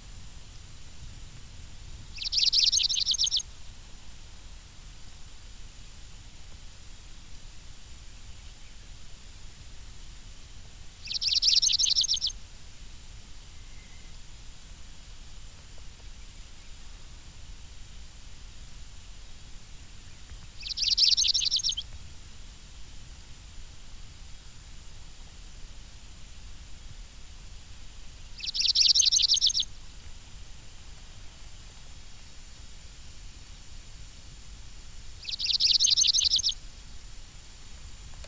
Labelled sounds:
Ochre-breasted Pipit (Anthus nattereri)